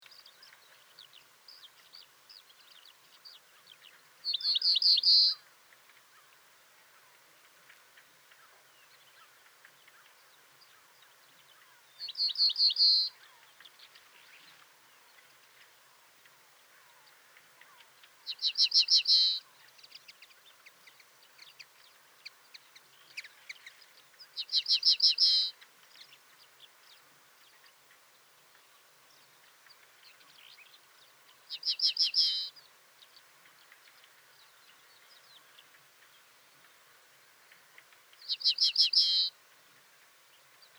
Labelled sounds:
Cretzschmar's Bunting (Emberiza caesia)
- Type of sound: song
- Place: Petrified Forest, Greece
- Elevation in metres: 280
- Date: 2014-05-11 18:00